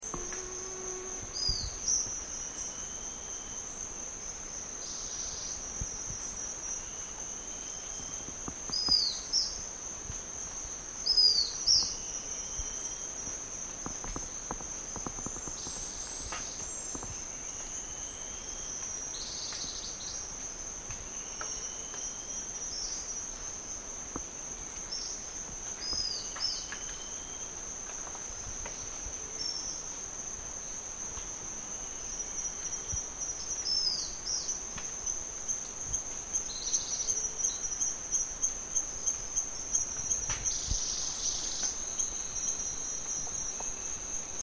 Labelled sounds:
Ruddy-tailed Flycatcher (Terenotriccus erythrurus)
- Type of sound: call
- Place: Omar Torrijos N.P., El Cope, Cocle province, Panama
- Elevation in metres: 700
- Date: 2010-09-12 09:15
- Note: Two call types captured, a pair of playful birds